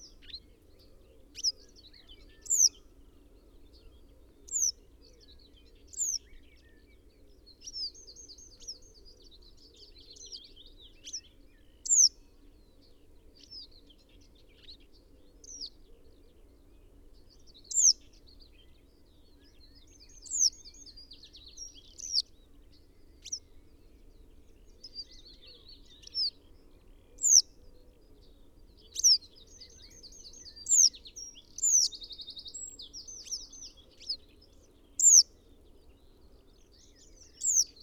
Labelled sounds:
Western Yellow Wagtail (Motacilla flava)